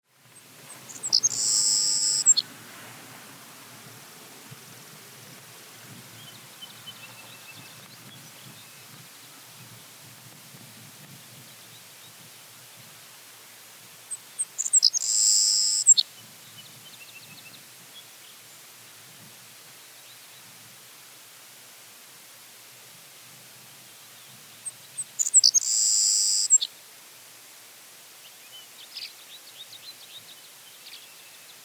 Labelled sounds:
Savannah Sparrow (Passerculus sandwichensis)
- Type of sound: song
- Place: Cap-Saint-Ignace, Montmagny, Québec, Canada
- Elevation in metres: 70
- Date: 2019-05-25 07:59